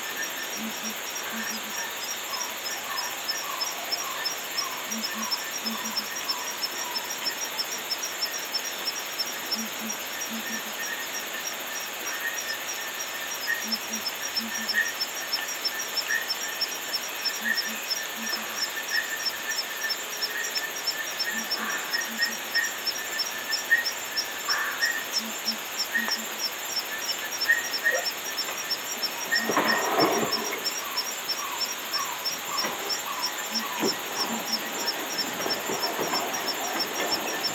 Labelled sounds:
African Barred Owlet (Glaucidium capense)